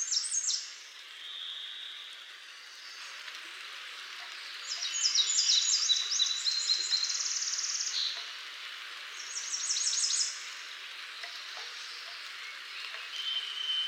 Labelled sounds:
Song Sparrow (Melospiza melodia)
- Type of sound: song